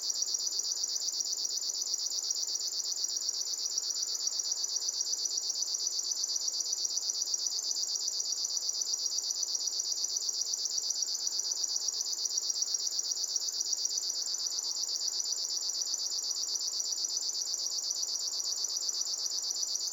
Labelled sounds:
River Warbler (Locustella fluviatilis)
- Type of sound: song